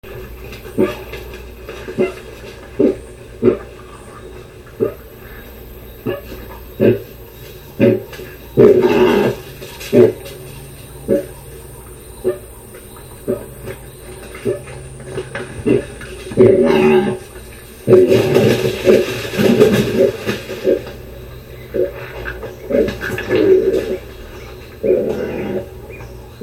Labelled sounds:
Great Curassow (Crax rubra)
- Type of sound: alarm call
- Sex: female
- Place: Chigorodó, Antioquia, Colombia
- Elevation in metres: 130
- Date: 2018-03-29 14:08
- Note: Grabación extraída de vídeo